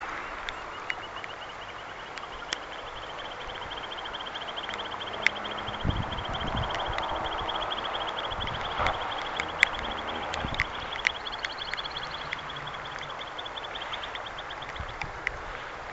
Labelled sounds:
Merida Tapaculo (Scytalopus meridanus)
- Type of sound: song
- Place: Apartaderos, Venezuela
- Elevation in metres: 3600
- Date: 2011-03-11